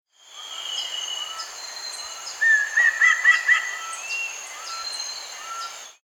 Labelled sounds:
Ringed Woodpecker (Celeus torquatus)